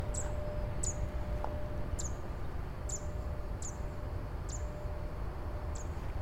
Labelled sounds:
Zitting Cisticola (Cisticola juncidis)
- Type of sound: call
- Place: Tarragonès (near Vilaseca), Tarragona, Cataluña, Spain
- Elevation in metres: 20
- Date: 2020-08-07 09:30
- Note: extremely humid morning